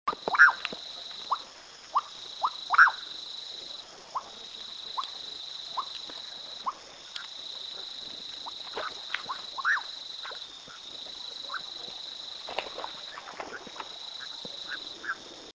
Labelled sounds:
Pauraque (Nyctidromus albicollis)
- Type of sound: Song
- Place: Lagoa da Confusão, Tocantins State, Brazil
- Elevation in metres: 200
- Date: 2007-10-10 18:40